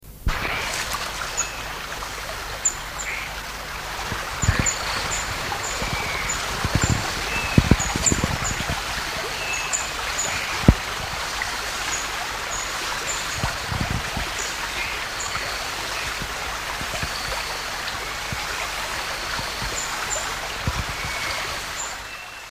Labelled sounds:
Red-faced Crimsonwing (Cryptospiza reichenovii)
- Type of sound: Call
- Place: Ndundulu, Udzungwa Mts, Iringa Region, Tanzania
- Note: Poor recording. Call notes rather weak but typical, and much water noise